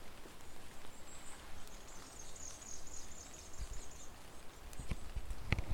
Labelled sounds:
Goldcrest (Regulus regulus)
- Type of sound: song
- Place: Val d'Aran, Lleida, Catalunya, Spain
- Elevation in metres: 1200
- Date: 2020-07-12 15:00